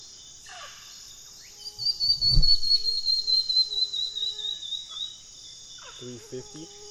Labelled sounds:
Dusky Leaftosser (Sclerurus obscurior)
- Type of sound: song
- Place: Madre Selva, Loreto, Peru
- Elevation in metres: 100
- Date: 2014-11-19 05:21
- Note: Low ridge-top in rich-soil terra firme forest. 10% overcast, 23 °C. This is south of the Amazon, where it is unclear whether the resident taxon is macconnelli or peruvianus